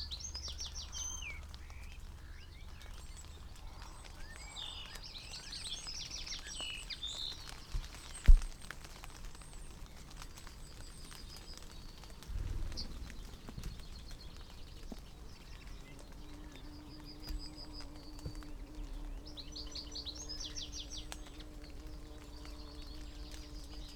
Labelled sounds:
Common Linnet (Linaria cannabina)
- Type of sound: song